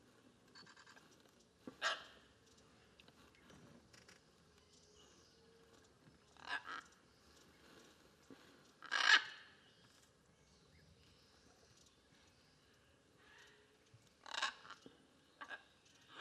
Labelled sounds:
Military Macaw (Ara militaris)
- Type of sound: call